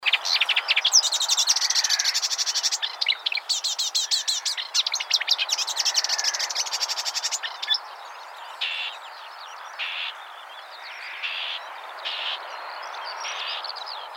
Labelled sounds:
Marsh Warbler (Acrocephalus palustris)
- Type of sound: song
- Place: Kelling Water Meadows, Norfolk, England, United Kingdom
- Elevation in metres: 0
- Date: 2021-06-13 04:58